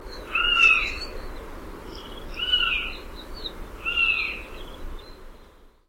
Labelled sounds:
Northern Goshawk (Accipiter gentilis)
- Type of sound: call
- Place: Jyväskylä, Central Finland, Finland
- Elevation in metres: 140
- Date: 2007-04-08 07:00